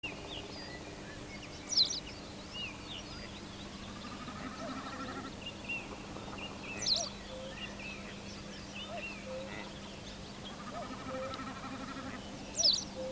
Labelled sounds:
White Wagtail (Motacilla alba)
- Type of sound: call, song, call-song
- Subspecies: alba
- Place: Petropavlovo, Kilemarskiy Rayon, Respublika Mariy El, Russian Federation
- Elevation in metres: 90
- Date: 2019-05-05 06:30